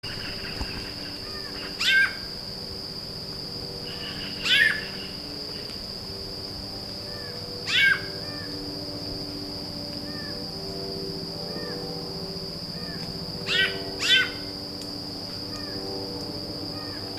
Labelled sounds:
White-necked Thrush (Turdus albicollis)
- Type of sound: call
- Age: adult
- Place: Foz do Iguaçu, Foz do Iguaçu, Paraná, Brazil
- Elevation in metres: 200
- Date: 2021-06-04 10:00